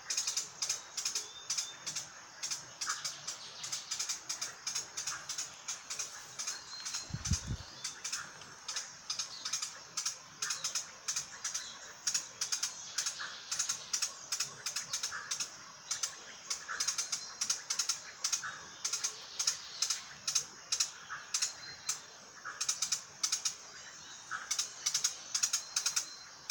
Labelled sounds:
Rufous-and-white Wren (Thryophilus rufalbus)
- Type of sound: call